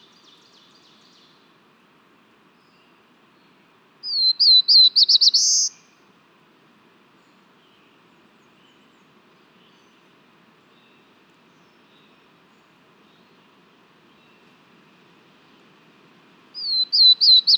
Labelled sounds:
Black-throated Blue Warbler (Setophaga caerulescens)
- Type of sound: song